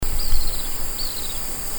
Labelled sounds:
Silver-rumped Spinetail (Rhaphidura leucopygialis)
- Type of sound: flight call
- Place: Ulu Mudah, Kedah (nr Earth Lodge), Malaysia
- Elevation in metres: 120
- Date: 2011-11-13 16:15
- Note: A group of at least 15 chasing each other around